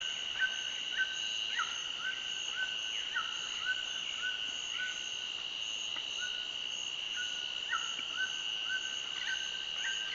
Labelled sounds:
White-throated Toucan (Ramphastos tucanus)
- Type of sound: song
- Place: Puerto Ajacucho, Venezuela
- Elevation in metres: 160
- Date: 2011-03-24 07:30